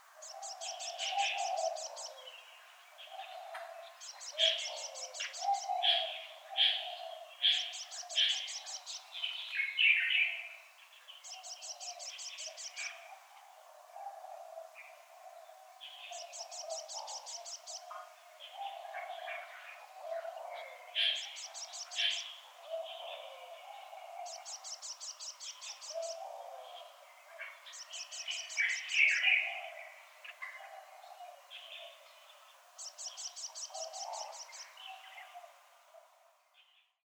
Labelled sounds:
Japanese Tit (Parus minor)
- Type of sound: song